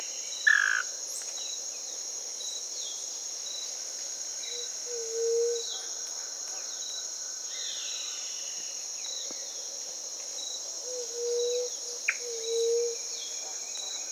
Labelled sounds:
Slaty-headed Tody-Flycatcher (Poecilotriccus sylvia)
- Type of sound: call
- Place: Rio Claro, Doradal, Antioquia, Colombia
- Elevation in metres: 400
- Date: 2018-07-14 08:30